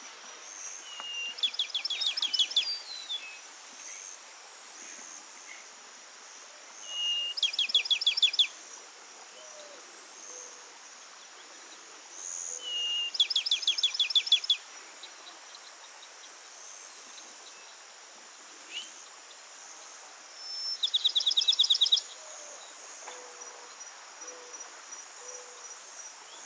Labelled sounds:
Bachman's Sparrow (Peucaea aestivalis)
- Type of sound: song
- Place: Kissimmee Prairie State Preserve, Okeechobee County, Florida, United States
- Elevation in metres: 20
- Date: 2018-04-25 17:30
- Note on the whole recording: Bird on exposed perch in grass palmetto prairie dotted with shrubs